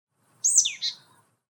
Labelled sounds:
Marsh Tit (Poecile palustris)
- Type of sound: call
- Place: Mindelsee, Baden-Württemberg, Germany
- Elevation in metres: 400
- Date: 2010-09-19 16:30